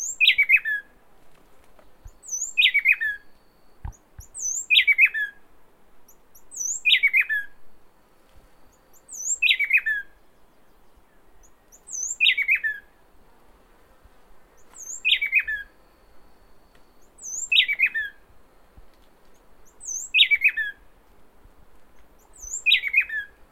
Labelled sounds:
Grey-breasted Wood Wren (Henicorhina leucophrys)
- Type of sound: song